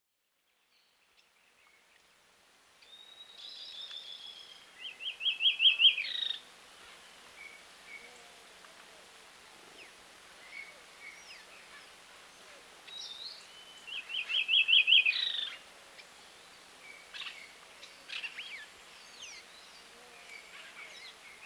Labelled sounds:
Ashy-headed Greenlet (Hylophilus pectoralis)
- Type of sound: song
- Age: adult
- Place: Cantá, Roraima, Brazil
- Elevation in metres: 80
- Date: 2022-01-12 06:51